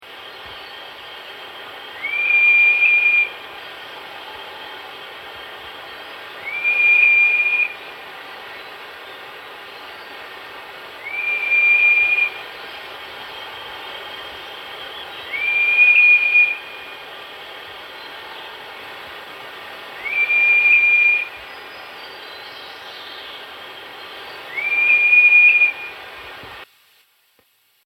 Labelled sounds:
Purple Cochoa (Cochoa purpurea)
- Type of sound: song
- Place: Lo Qui Ho, Vietnam